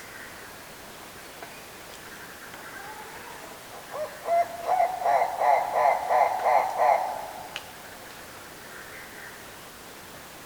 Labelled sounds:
Livingstone's Turaco (Tauraco livingstonii)
- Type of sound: song